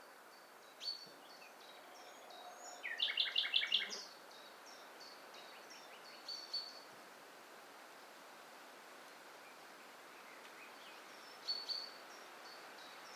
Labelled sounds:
Common Nightingale (Luscinia megarhynchos)
- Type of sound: song